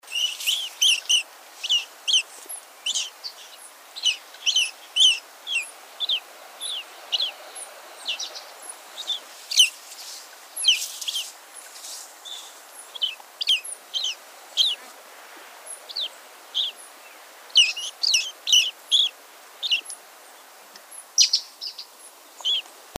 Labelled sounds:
Rufous Flycatcher (Myiarchus semirufus)
- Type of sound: call
- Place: Peru Rafan, Lambayeque, Peru
- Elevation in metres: 20
- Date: 2010-01-17 10:40